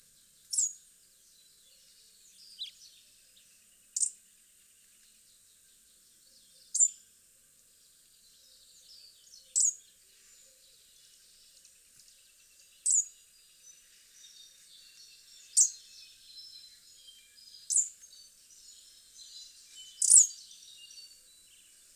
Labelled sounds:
Red Warbler (Cardellina rubra)
- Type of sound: call
- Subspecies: rubra
- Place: Parque las maravillas, Topilejo, Mexico
- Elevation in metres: 2900
- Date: 2018-06-10 10:00